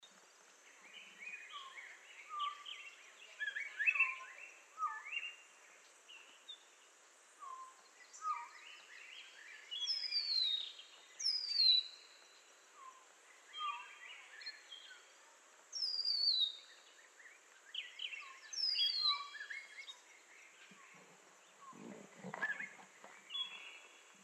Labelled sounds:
Resplendent Quetzal (Pharomachrus mocinno)
- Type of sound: call, song
- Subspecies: mocinno
- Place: Campamento El Triunfo, Chiapas, Mexico
- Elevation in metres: 1900
- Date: 2015-03-26 08:41
- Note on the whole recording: not seen; birds counter-singing inside forest; recording gets louder, best after 1:30